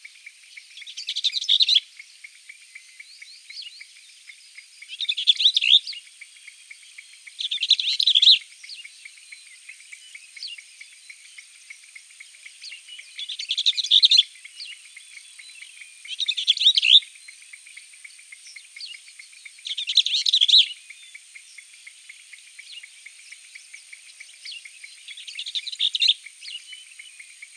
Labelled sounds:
Bell's Vireo (Vireo bellii)